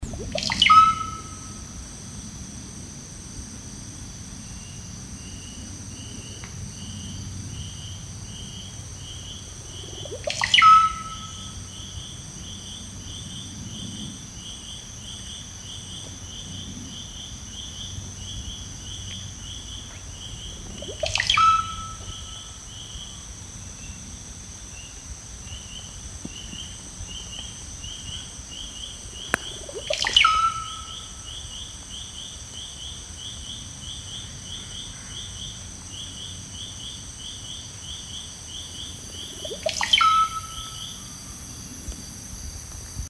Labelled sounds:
Russet-backed Oropendola (Psarocolius angustifrons)
- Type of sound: gurgle
- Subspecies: angustifrons
- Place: Sucumbíos: Mirador de Lumbaqui, Ecuador
- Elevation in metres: 800
- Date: 2012-03-26 17:00